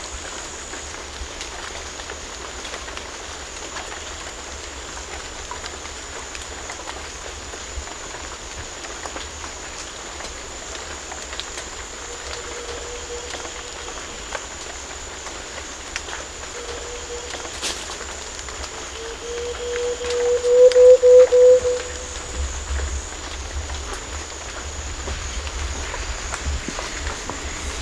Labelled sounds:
Variegated Antpitta (Grallaria varia)
- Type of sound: song